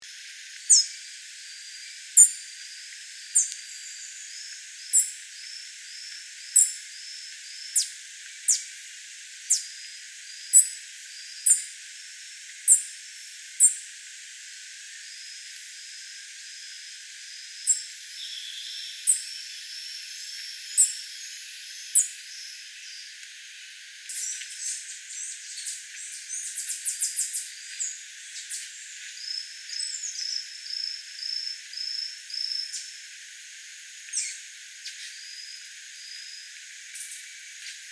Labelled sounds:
Scarlet-and-white Tanager (Chrysothlypis salmoni)
- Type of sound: call
- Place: Trail to the Rio Mira 4 km. west of Alto Tambo, Esmeraldas, Ecuador
- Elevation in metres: 500
- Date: 2008-01-20 09:20
- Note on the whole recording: at least three different call types from a male in a fruiting tree, followed by calls from two males during an agressive interaction (starting at 24s)